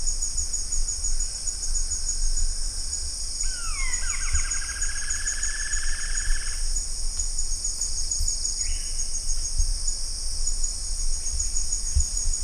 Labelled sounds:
Common Paradise Kingfisher (Tanysiptera galatea)
- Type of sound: song
- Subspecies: galatea
- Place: Waigeo, West Papua, Indonesia
- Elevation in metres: 150
- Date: 2015-07-10